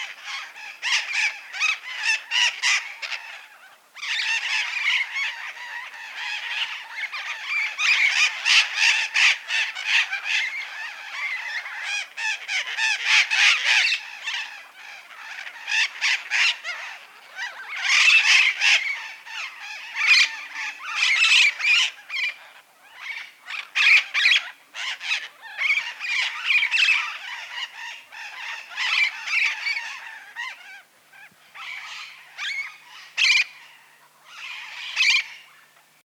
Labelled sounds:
Slender-billed Parakeet (Enicognathus leptorhynchus)